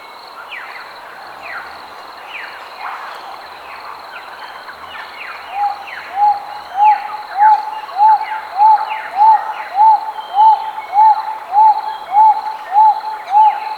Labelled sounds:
Wonga Pigeon (Leucosarcia melanoleuca)
- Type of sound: call